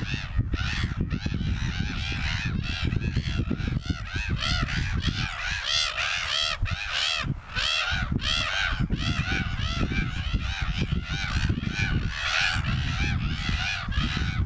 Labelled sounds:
Grey-headed Gull (Chroicocephalus cirrocephalus)
- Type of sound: call